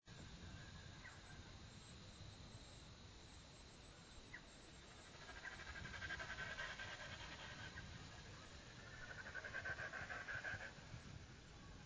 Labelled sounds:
South American Snipe (Gallinago paraguaiae)
- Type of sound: call
- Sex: male
- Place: Estancia S. Juan Poriahu, Corrientes -27.42, -57.11, Argentina
- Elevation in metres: 70
- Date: 1998-06-13 11:00
- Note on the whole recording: Feather-produced sounds of a displaying male flying at full speed up and down. Displaying above a large circular muddy soil patch with tall grass. Those sites are frequented by breeding females. This snipe breeds during late autumn and early winter